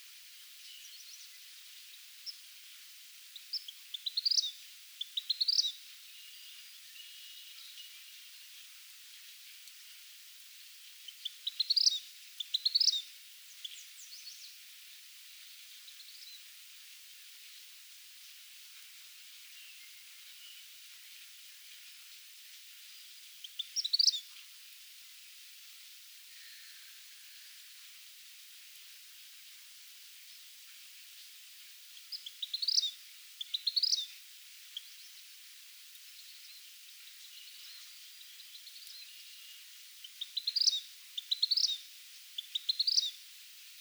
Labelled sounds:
Vermilion Flycatcher (Pyrocephalus obscurus)